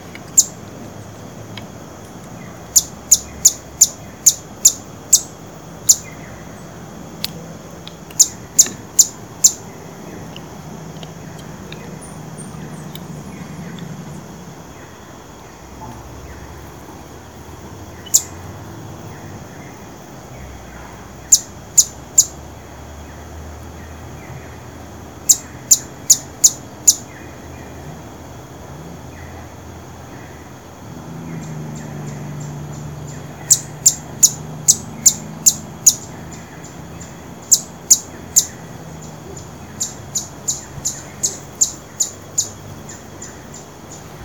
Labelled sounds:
Blue-chested Hummingbird (Polyerata amabilis)
- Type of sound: song
- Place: Cisneros, Antioquia, Colombia
- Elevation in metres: 1600
- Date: 2020-10-14 15:56